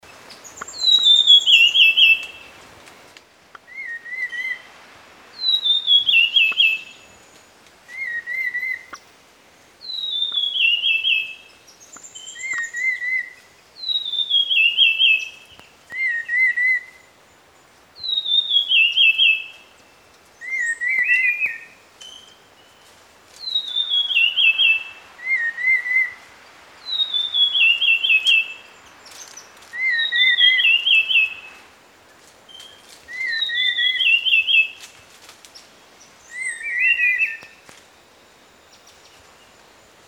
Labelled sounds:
White-breasted Wood Wren (Henicorhina leucosticta)
- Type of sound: song
- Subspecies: alexandri
- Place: Altos del Torreón, Altos de Cerro Azul, Panama
- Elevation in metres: 800
- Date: 2013-02-13 08:00
- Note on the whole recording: Two individuals (male and female?) calling alternately, with a third individual entering towards the end. Started singing when they saw the recordist - could be allarm calls